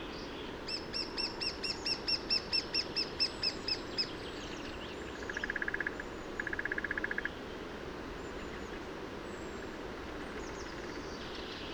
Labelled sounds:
Lesser Spotted Woodpecker (Dryobates minor)
- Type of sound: drumming, song
- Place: Baggböle, Umeå, Västerbottens län, Sweden
- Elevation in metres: 10
- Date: 2018-04-18 08:00